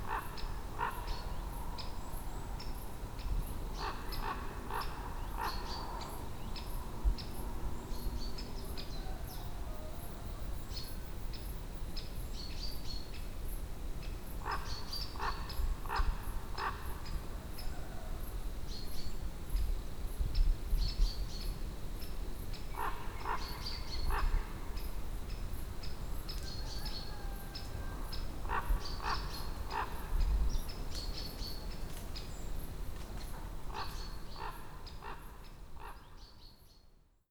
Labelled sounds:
Northern Raven (Corvus corax)
- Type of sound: call